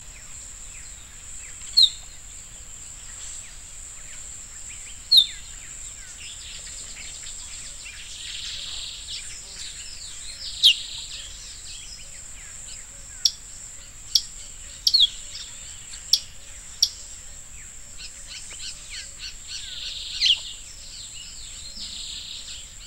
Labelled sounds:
Grey Seedeater (Sporophila intermedia)
- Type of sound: call
- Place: Tucupita area, Delta Amac, Venezuela
- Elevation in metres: 20
- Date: 2003-08-03 08:00
- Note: ID certainty 100%. (Archiv. tape 175 side B track 7 seq. A)